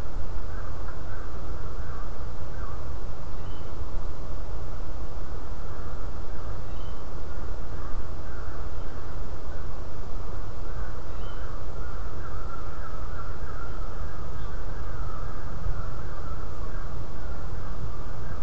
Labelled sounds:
Black Tinamou (Tinamus osgoodi)
- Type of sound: song